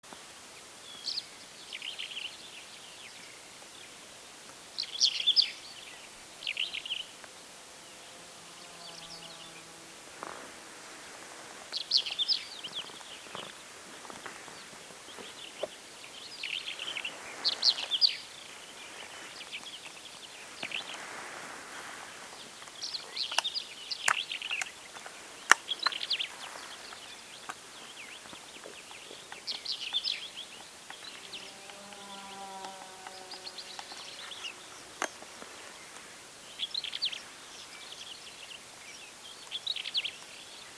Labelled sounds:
Pied Wheatear (Oenanthe pleschanka)
- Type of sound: call
- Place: Zhanakorgan District, Kyzylorda Province, Kazakhstan
- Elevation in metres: 360
- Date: 2014-05-03 07:30